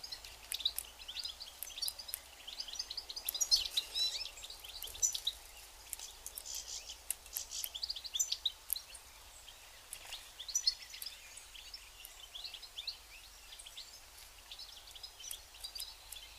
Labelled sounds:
European Goldfinch (Carduelis carduelis)